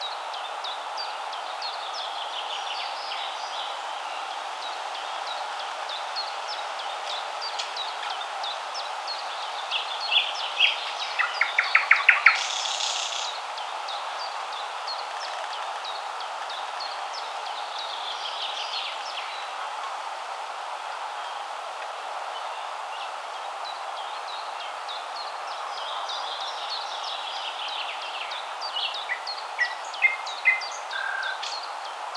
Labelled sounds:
Thrush Nightingale (Luscinia luscinia)
- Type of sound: song